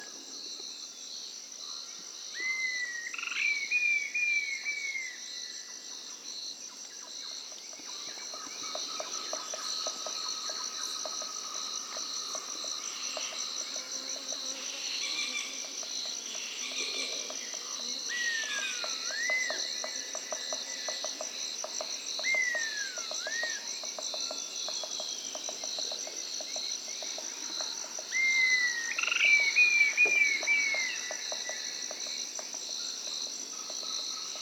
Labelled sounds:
Dusky-tailed Flatbill (Ramphotrigon fuscicauda)
- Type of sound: call, song
- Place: 7km north of Sta. Rosa del Abuná, Departamento de Pando, Bolivia
- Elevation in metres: 190
- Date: 2021-10-06 07:35